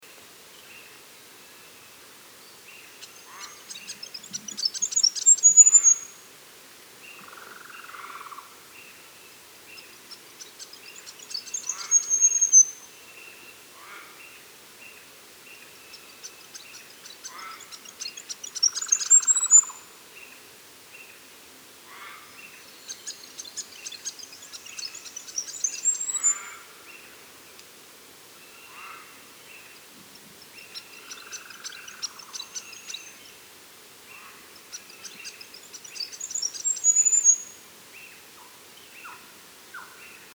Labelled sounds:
Grey Fantail (Rhipidura albiscapa)
- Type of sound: song
- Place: Quoiba, Devonport City Council, Tasmania, Australia
- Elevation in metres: 30
- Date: 2019-10-07 09:00